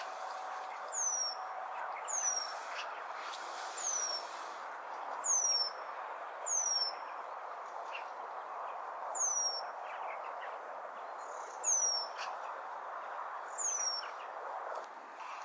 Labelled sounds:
Eurasian Penduline Tit (Remiz pendulinus)
- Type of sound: call
- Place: Waregem, West-Vlaanderen, Vlaams Gewest, Belgium
- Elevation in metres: 10
- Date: 2015-01-20 11:00